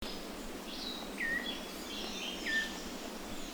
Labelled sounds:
Large-headed Flatbill (Ramphotrigon megacephalum)
- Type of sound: call
- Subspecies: megacephalum
- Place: São Miguel Arcanjo, São Paulo, Brazil
- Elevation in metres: 800
- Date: 2014-10-18 07:00
- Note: FCF01345 - Fonoteca Casa da Floresta